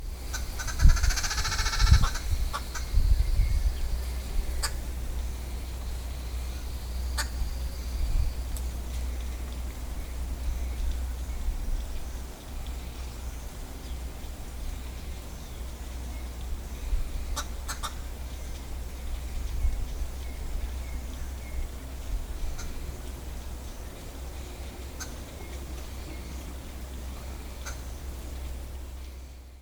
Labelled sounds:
Green Wood Hoopoe (Phoeniculus purpureus)
- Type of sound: call
- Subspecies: angolensis
- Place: Simonga, Livingstone, Southern, Zambia
- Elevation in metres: 900
- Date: 2013-03-06 15:00